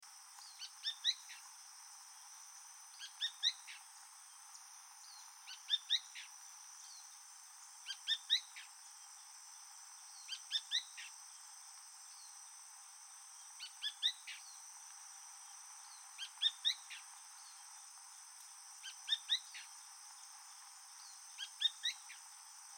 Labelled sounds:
Rufous-breasted Spinetail (Synallaxis erythrothorax)
- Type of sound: song
- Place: La Esmeralda, Santa María Chimalapa, Oaxaca, Mexico
- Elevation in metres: 120
- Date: 2021-12-19 09:00